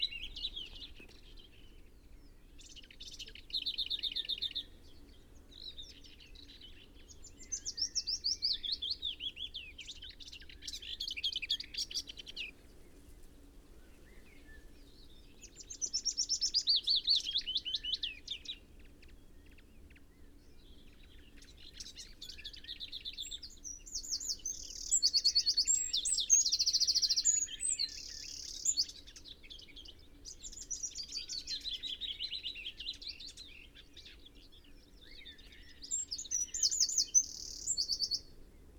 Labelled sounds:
Lesser Whitethroat (Curruca curruca)
- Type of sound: song
- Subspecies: curruca
- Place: Ryedale District (near Helperthorpe), North Yorkshire, England, United Kingdom
- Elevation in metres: 80
- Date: 2020-05-02 05:37